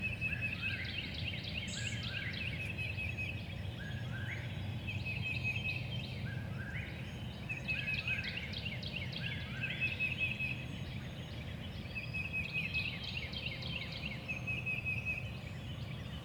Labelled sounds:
Eastern Whip-poor-will (Antrostomus vociferus)
- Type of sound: song
- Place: 1 (near Mooringsport), Caddo Parish, Louisiana, United States
- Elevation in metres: 60
- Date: 2015-04-05 06:39
- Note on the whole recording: Spring migrant. Given in response to playback. Already daylight although slightly before dawn. Cloudy/ calm light s-e, ~56 deg, raining not long after. Riparian, spotty mature canopy, light/moderate to dense understory